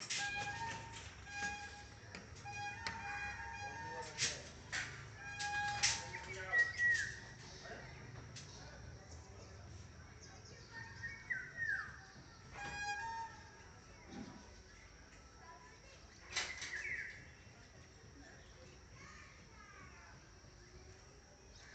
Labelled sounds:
Indian Golden Oriole (Oriolus kundoo)
- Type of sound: call
- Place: Maval land, Talegaon Dabhade, Maharastra, India
- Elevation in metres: 600
- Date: 2016-10-07 08:00